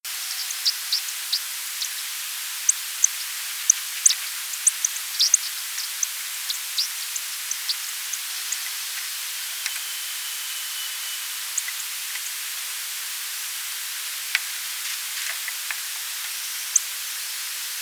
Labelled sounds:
Little Bunting (Emberiza pusilla)
- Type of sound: call
- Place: Baikal Ringing Station, Tankhoy, Irkutsk, Russian Federation
- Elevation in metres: 440
- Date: 2018-05-15 10:41
- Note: Volume increase and high pass filter used. Flock on migration - flyby